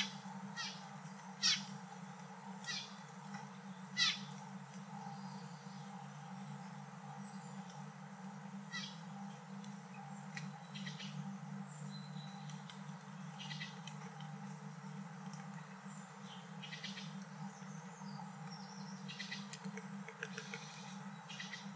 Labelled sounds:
Eurasian Tree Sparrow (Passer montanus)